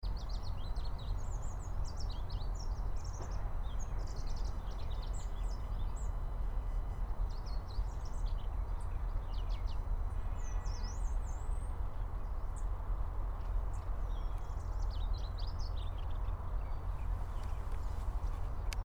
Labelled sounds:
Pallas's Leaf Warbler (Phylloscopus proregulus)
- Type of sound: song
- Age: adult
- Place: Tianjin, Tian Jin Shi, China
- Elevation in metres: 0
- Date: 2024-04-29 07:30